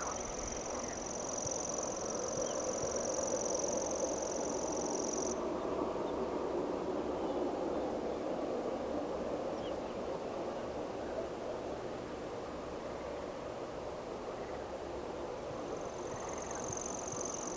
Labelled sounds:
Common Grasshopper Warbler (Locustella naevia)
- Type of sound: song